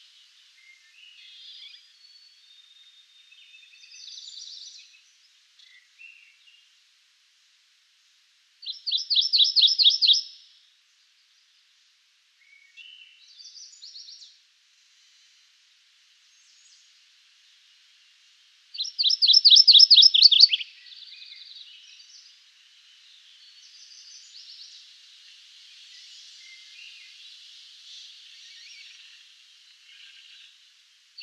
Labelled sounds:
Mourning Warbler (Geothlypis philadelphia)
- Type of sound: song